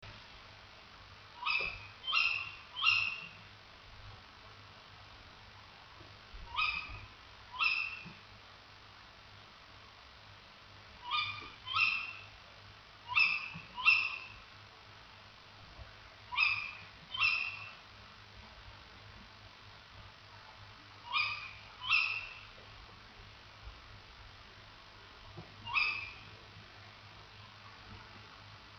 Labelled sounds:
Tawny Owl (Strix aluco)
- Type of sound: call
- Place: sigford, dartmoor, devon, United Kingdom